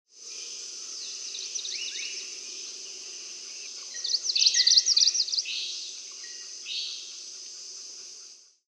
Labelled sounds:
Greenish Warbler (Phylloscopus trochiloides)
- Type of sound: song
- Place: Road to Chidya Tapu, South Andaman County, Andaman and Nicobar Islands, India
- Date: 2017-04-25 6:00